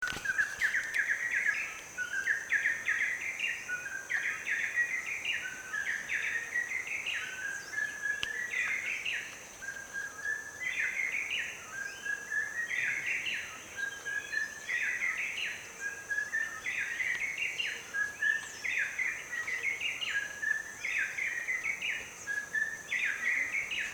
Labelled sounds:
Sri Lanka Spurfowl (Galloperdix bicalcarata)
- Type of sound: call
- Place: Sinharaja Forest Reserve, Sri Lanka
- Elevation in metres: 650
- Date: 2014-01-14 07:30